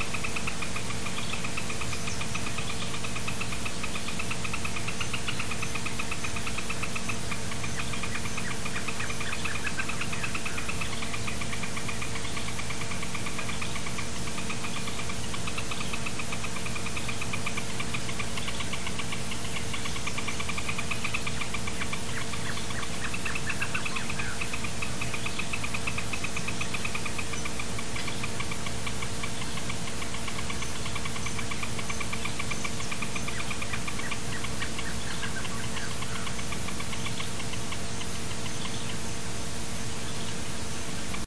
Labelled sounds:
Great Xenops (Megaxenops parnaguae)
- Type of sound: song